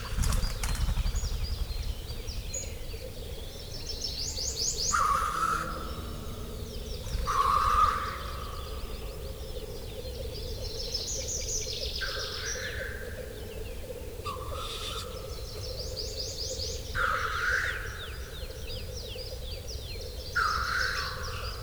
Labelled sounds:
Tree Pipit (Anthus trivialis)
- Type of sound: song